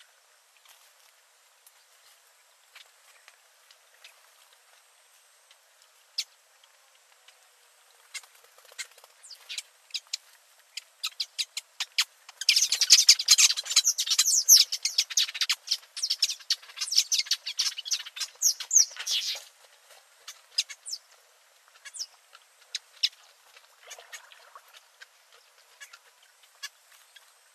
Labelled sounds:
Black-headed Weaver (Ploceus melanocephalus)